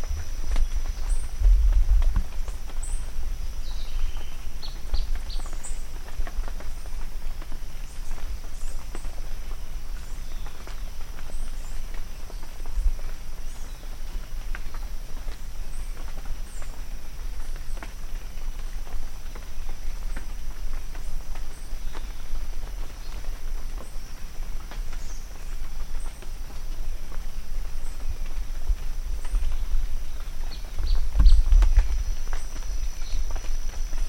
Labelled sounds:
Blackish Pewee (Contopus nigrescens)
- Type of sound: song